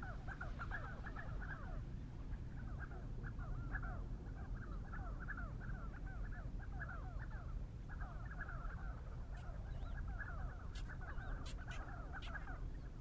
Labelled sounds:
Spotted Sandgrouse (Pterocles senegallus)
- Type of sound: call